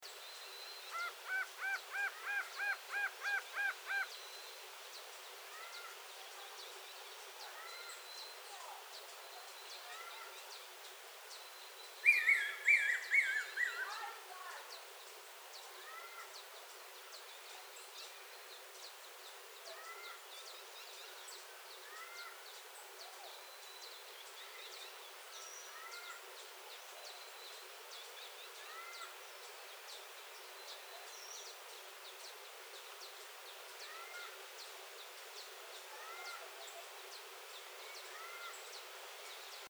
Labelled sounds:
Variable Antshrike (Thamnophilus caerulescens)
- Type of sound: song
- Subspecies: cearensis
- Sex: male
- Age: adult
- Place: Guaramiranga, Ceará, Brazil
- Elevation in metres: 850
- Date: 2023-10-15 09:03
- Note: Another male, NOT the same individual as in XC838384